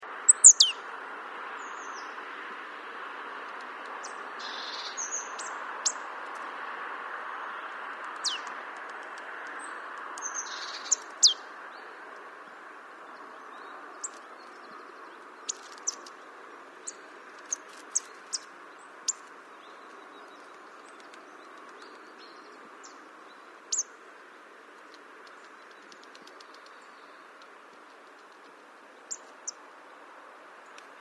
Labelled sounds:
Marsh Tit (Poecile palustris)
- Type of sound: call
- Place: Port d'Otsondo, Baztan, Navarre, Spain
- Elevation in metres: 550
- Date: 2014-08-09 08:22